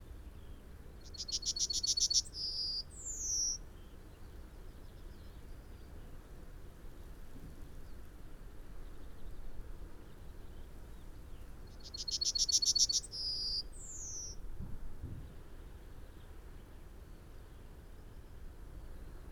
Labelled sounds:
Yellowhammer (Emberiza citrinella)
- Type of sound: song
- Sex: male
- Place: Ryedale District (near Helperthorpe), North Yorkshire, England, United Kingdom
- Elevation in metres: 80
- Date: 2014-02-25 08:54